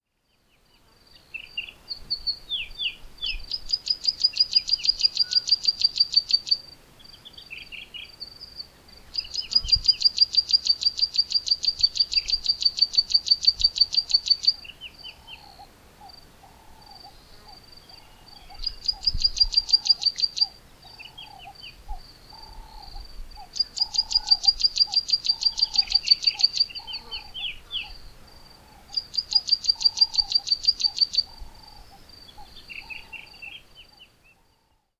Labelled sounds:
Black-chested Prinia (Prinia flavicans)
- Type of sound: call
- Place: Karee Kloof Private Nature Reserve, Free State, South Africa
- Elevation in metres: 1400
- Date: 2019-02-17 07:25